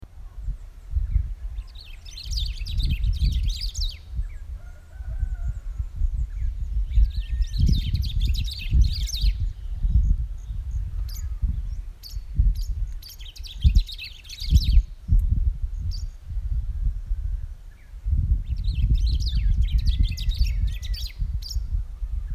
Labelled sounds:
Black-throated Saltator (Saltatricula atricollis)
- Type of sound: song
- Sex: female, male
- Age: adult
- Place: Viçosa do Ceará, Ceará, Brazil
- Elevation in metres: 600
- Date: 2019-12-18 06:00